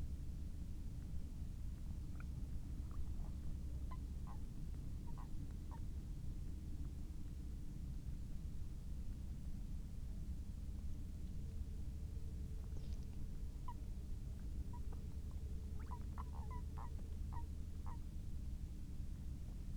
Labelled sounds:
Common Toad (Bufo bufo)
- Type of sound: advertisement call